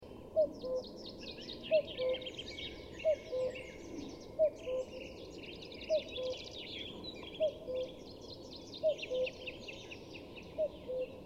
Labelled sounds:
Common Cuckoo (Cuculus canorus)
- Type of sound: song
- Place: Ternand, Rhône, Auvergne-Rhône-Alpes, France
- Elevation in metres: 650
- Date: 2019-04-13 07:30